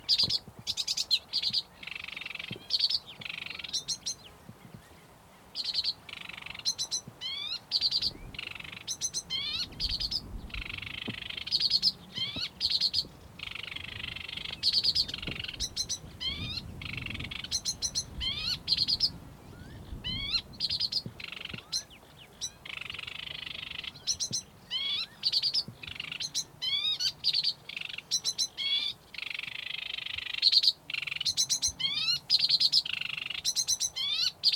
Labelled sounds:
Sedge Warbler (Acrocephalus schoenobaenus)
- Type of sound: song
- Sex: male
- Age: adult
- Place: Arrondissement d'Abbeville (near Boismont), Somme, Hauts-de-France, France
- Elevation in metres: 10
- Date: 2022-05-28 12:20